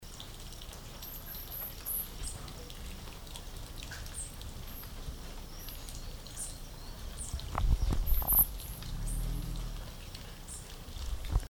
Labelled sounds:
Black Jacobin (Florisuga fusca)
- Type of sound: call
- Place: Parque Nacional Itatiaia (Hotel Simon), Rio de Janeiro, Brazil
- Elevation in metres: 1080
- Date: 2004-02-19